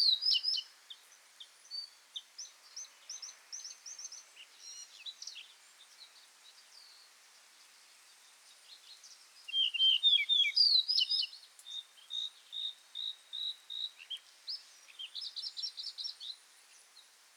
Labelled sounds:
Bluethroat (Luscinia svecica)
- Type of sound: song